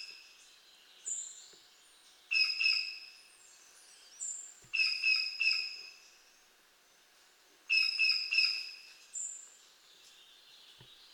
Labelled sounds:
Green Jay (Cyanocorax luxuosus)
- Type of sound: song